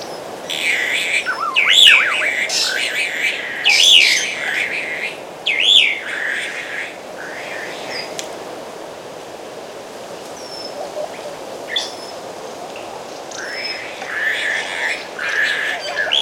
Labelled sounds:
Retz's Helmetshrike (Prionops retzii)
- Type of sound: song